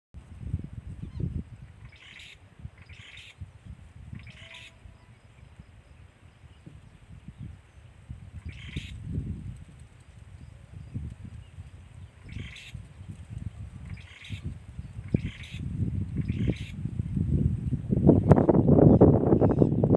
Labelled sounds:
Long-tailed Fiscal (Lanius cabanisi)
- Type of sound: call
- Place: Osoit, oloitoktok, Kenya
- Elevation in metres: 1400
- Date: 2020-02-03